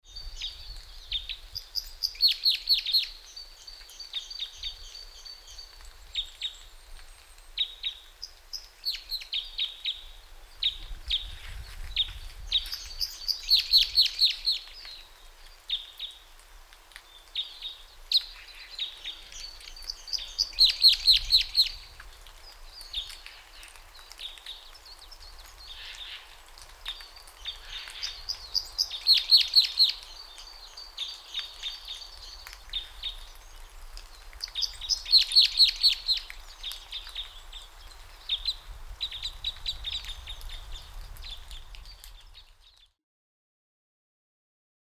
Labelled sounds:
Red Crossbill (Loxia curvirostra)
- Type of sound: flight call, song
- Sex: female, male
- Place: Gmina Lipowiec Kościelny, mławski, mazowieckie, Poland
- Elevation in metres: 160
- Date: 2017-03-20 10:00